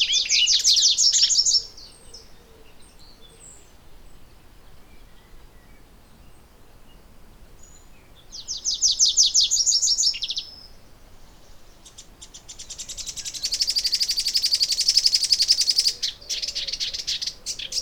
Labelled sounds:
Melodious Warbler (Hippolais polyglotta)
- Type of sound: song